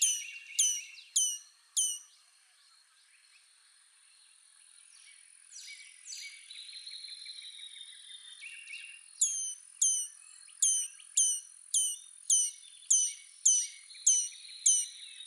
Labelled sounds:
Violet-crowned Hummingbird (Leucolia violiceps)
- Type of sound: song